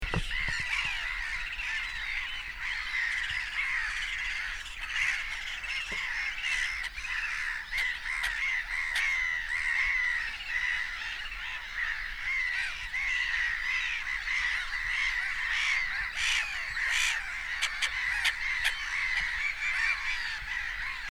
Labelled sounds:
Black-headed Gull (Chroicocephalus ridibundus)
- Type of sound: alarm call, call, flight call
- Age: adult, juvenile
- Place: Vestavirdin (near Lunnister), Shetland Islands, Scotland, United Kingdom
- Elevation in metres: 60
- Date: 2022-06-21 15:00
- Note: Calls from birds at breeding colony